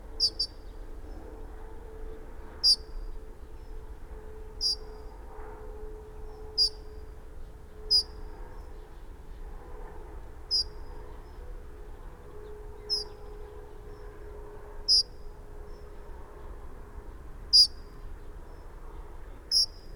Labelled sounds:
Dunnock (Prunella modularis)
- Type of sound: call
- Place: Ryedale District (near West Lutton), North Yorkshire, England, United Kingdom
- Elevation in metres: 90
- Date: 2013-12-03 07:55
- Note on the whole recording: Dunnock calls ... not filtered ... parabolic ... traffic noise